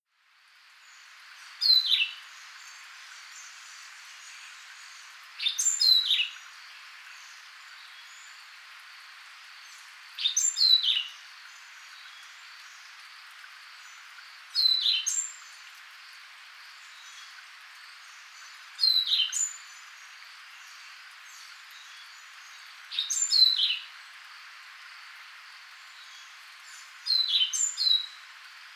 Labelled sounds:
Orange-billed Nightingale-Thrush (Catharus aurantiirostris)
- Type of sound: song
- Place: Provincia de Puntarenas; Coto Brus, Finca Rio Negro, Costa Rica
- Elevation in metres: 1100
- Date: 2016-11-22 08:30